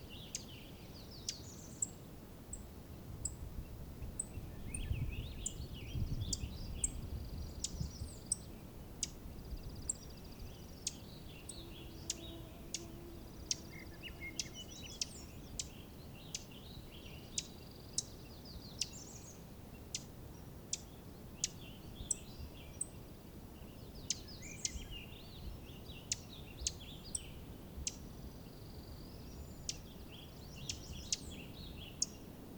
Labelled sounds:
Lincoln's Sparrow (Melospiza lincolnii)
- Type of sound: call